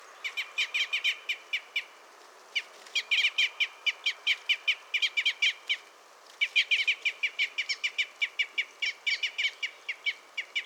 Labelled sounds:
Red Crossbill (Loxia curvirostra)
- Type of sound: alarm call, call
- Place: Saint-Léger-en-Yvelines, Yvelines, Île-de-France, France
- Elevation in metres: 180
- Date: 2021-02-13 13:00
- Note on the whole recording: Excitement call